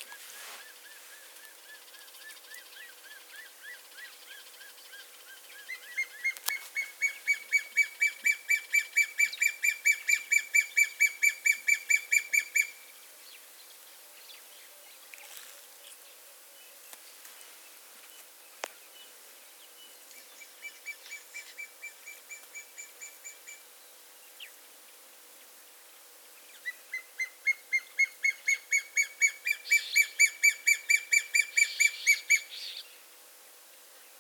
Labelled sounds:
Eastern Chanting Goshawk (Melierax poliopterus)
- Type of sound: song